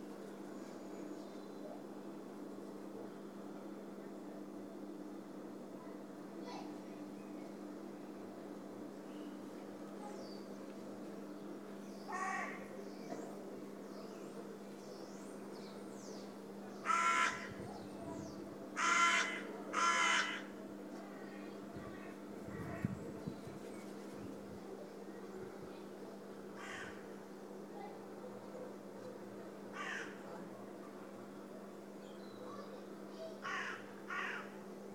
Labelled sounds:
Carrion Crow (Corvus corone)